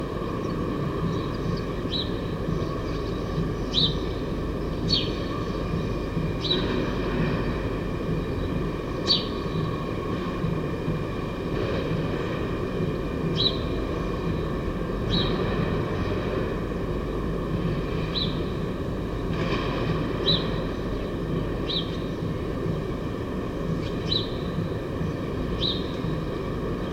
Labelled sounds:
House Sparrow (Passer domesticus)
- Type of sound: call
- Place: Plaça Vila VNG - Catalunya, Spain
- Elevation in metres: 20
- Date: 2021-02-21 08:18